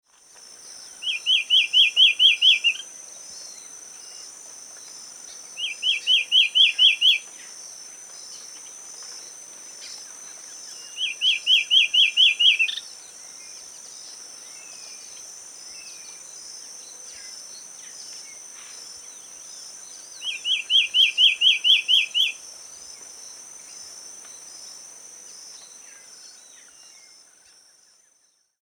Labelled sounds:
Ashy-headed Greenlet (Hylophilus pectoralis)
- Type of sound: song
- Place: awala-Yalimapo, digue, French Guiana
- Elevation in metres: 1
- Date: 2010-08-07